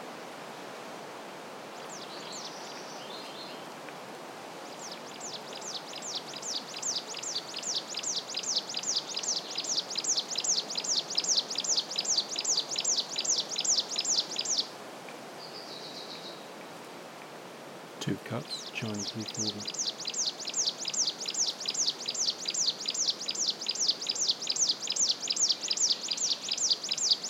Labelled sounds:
Chinese Leaf Warbler (Phylloscopus yunnanensis)
- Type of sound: song